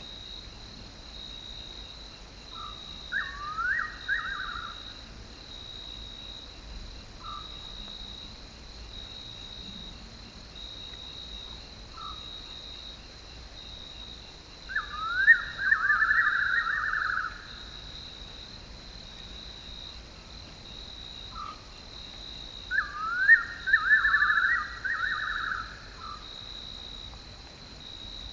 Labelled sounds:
Fiery-necked Nightjar (Caprimulgus pectoralis)
- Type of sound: song